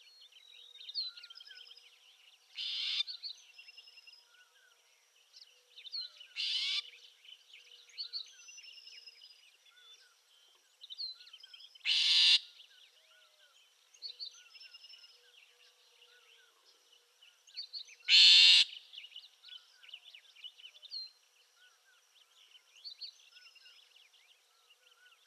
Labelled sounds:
Loggerhead Shrike (Lanius ludovicianus)
- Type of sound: dawn calling